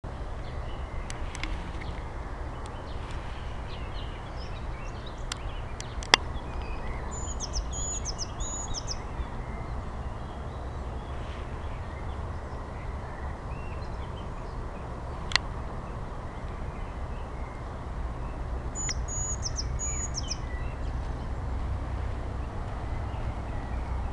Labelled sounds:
Eurasian Blue Tit (Cyanistes caeruleus)
- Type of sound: song
- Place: Simferopol, Ukraine
- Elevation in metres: 260
- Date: 2018-04-17 15:30